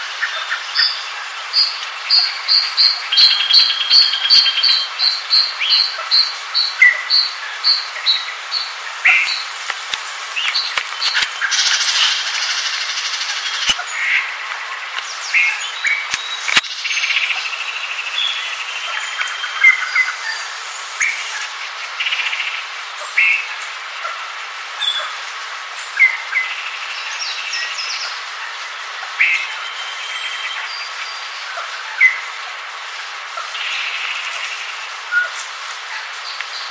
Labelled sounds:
Yellow-breasted Chat (Icteria virens)